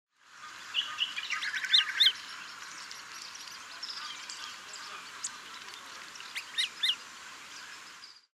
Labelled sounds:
African Pygmy Goose (Nettapus auritus)
- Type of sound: call
- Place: Lake Awassa, Ethiopia
- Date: 2015-12-17 8:00